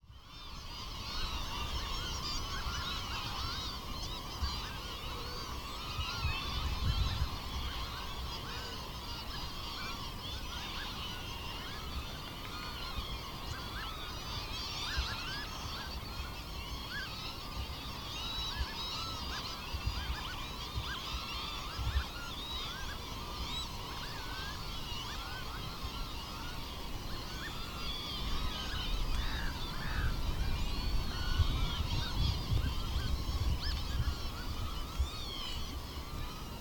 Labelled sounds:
Northern Lapwing (Vanellus vanellus)
- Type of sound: call, duet
- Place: Arrondissement d'Orléans (near Chécy), Loiret, Centre-Val de Loire, France
- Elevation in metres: 110
- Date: 2024-02-05 13:00
- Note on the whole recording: clamour of a groupe of 600